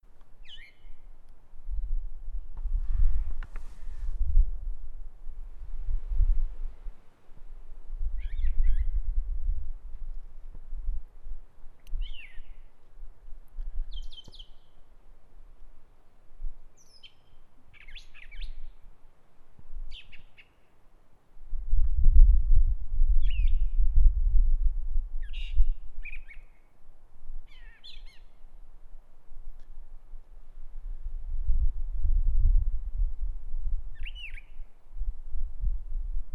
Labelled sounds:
Brown Thrasher (Toxostoma rufum)
- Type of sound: song
- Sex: male
- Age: adult
- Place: Peterborough, Peterborough County, Ontario, Canada
- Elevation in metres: 220
- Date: 2020-05-09 11:00